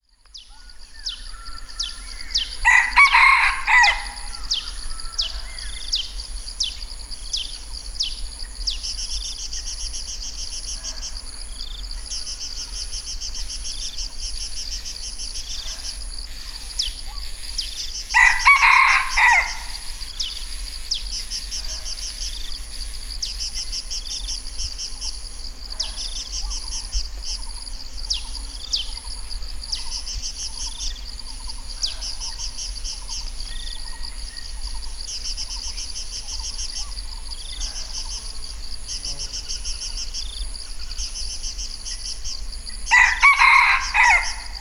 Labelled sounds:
Red Junglefowl (Gallus gallus)
- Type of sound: call, song
- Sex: male
- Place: Song Thai (Maharaj), Thung Yai Naresuan Wildlife Sanctuary, Thailand
- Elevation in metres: 480
- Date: 2015-04-13 18:30